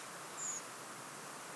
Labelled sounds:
Redwing (Turdus iliacus)
- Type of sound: flight call
- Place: Stolowe Mts. National Park, Powiat kłodzki, Dolnośląskie, Poland
- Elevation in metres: 750
- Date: 2022-10-05 08:15